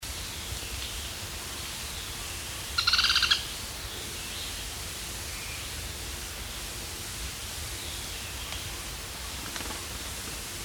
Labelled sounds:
Blackish-headed Spinetail (Synallaxis tithys)
- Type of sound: song
- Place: El Oro: El Cubo, Arenillas Ecological Reserve, Ecuador
- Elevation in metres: 30
- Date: 2002-08-04 07:55